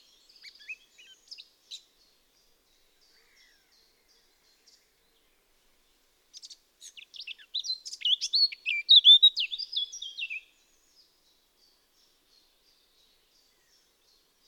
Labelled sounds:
Eurasian Blackcap (Sylvia atricapilla)
- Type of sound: song